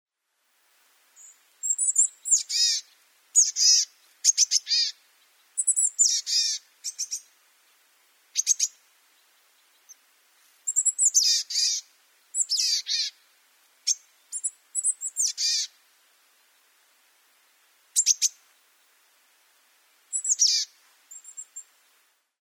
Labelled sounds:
Boreal Chickadee (Poecile hudsonicus)
- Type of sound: call
- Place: Parc national des Grands-Jardins, Charlevoix, Québec, Canada
- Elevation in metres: 700
- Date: 2014-08-04 07:05
- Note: One individual foraging with two other Boreal Chickadees nearby. Habitat: mature coniferous forest